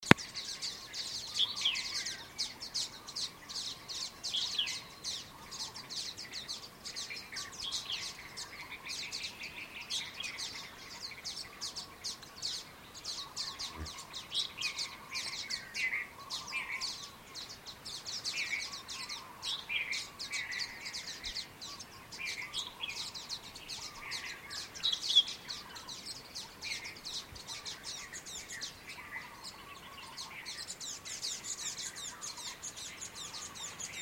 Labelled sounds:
Common Waxbill (Estrilda astrild)
- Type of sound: call
- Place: Kuliou'ou trail, Oahu, Hawaii, United States
- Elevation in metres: 200
- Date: 2014-12-07 08:00